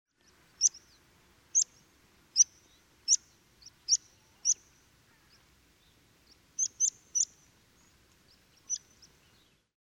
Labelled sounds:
Meadow Pipit (Anthus pratensis)
- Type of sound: flight call
- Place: Kalmthout, Antwerpen, Vlaanderen, Belgium
- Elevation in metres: 20
- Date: 2020-10-23 09:45